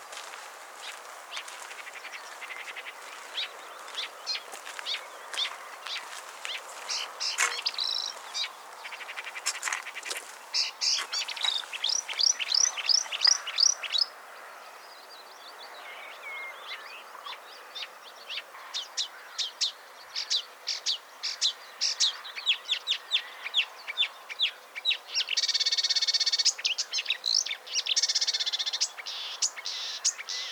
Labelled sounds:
Marsh Warbler (Acrocephalus palustris)
- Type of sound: song